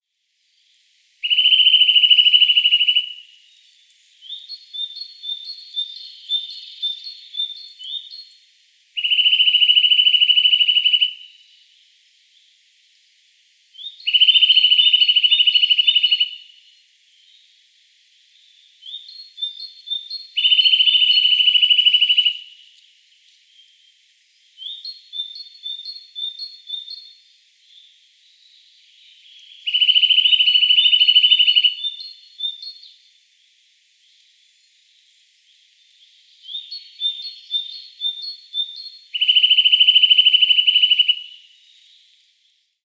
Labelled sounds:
Eurasian Nuthatch (Sitta europaea)
- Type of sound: song
- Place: Riesewohld, Dithmarschen, Schleswig-Holstein, Germany
- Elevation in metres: 20
- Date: 2011-04-02